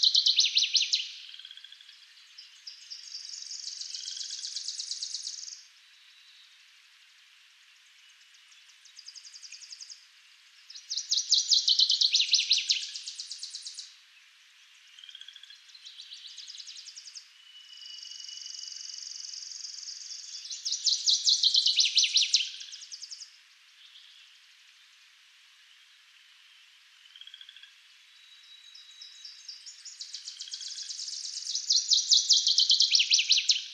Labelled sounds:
Northern Waterthrush (Parkesia noveboracensis)
- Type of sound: song